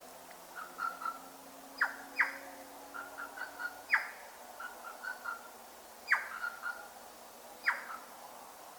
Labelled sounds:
Plush-crested Jay (Cyanocorax chrysops)
- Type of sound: alarm call, call
- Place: Doutor Pedrinho, Doutor Pedrinho, Santa Catarina, Brazil
- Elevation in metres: 500
- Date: 2015-06-10 16:47